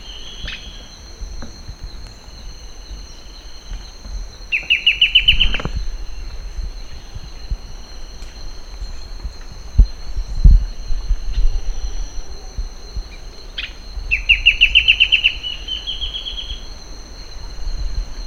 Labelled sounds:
Tinnmaurfugl (Cercomacra tyrannina)
- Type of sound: song